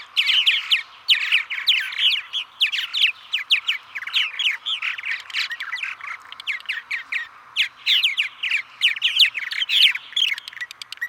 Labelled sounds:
Purple Martin (Progne subis)